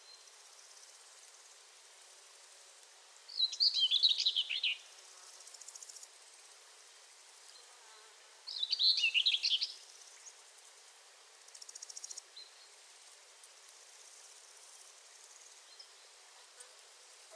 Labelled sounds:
Common Whitethroat (Curruca communis)
- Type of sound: song